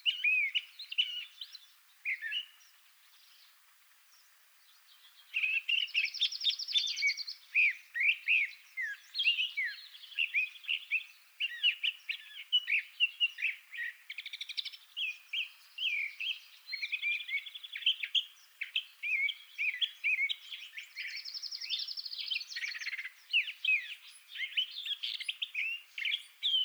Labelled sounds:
Crissal Thrasher (Toxostoma crissale)
- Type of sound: song